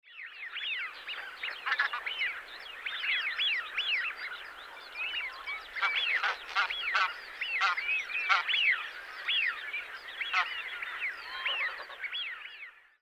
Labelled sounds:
Taiga Bean Goose (Anser fabalis)
- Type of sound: flight call
- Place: Gmina Szreńsk (near Kobuszyn), mławski, mazowieckie, Poland
- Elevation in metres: 110
- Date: 2014-03-08 08:00